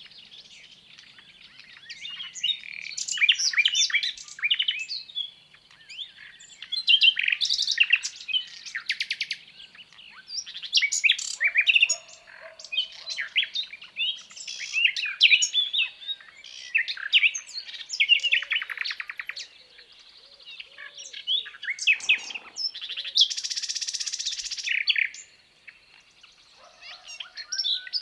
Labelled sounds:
Common Nightingale (Luscinia megarhynchos)
- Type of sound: song